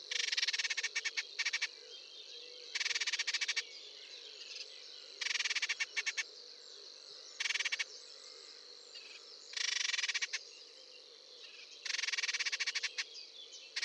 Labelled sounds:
Melodious Warbler (Hippolais polyglotta)
- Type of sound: alarm call, call, rattle
- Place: Gif-sur-Yvette, Essonne, Île-de-France, France
- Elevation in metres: 70
- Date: 2020-06-20 05:00